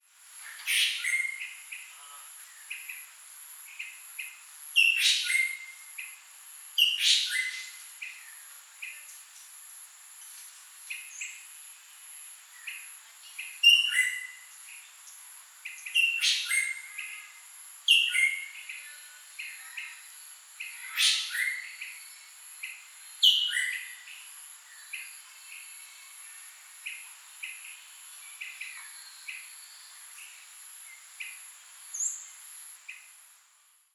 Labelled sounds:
Crow-billed Drongo (Dicrurus annectens)
- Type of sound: call, subsong
- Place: BirdLife International (Asia) Office, Singapore
- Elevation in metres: 20
- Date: 2022-01-26 18:00